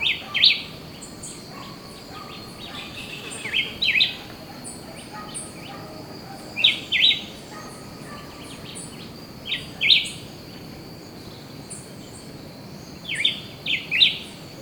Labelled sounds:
Black-whiskered Vireo (Vireo altiloquus)
- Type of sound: song